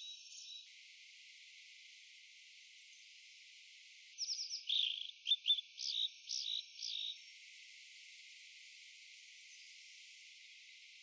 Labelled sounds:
Blue-and-white Flycatcher (Cyanoptila cyanomelana)
- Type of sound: song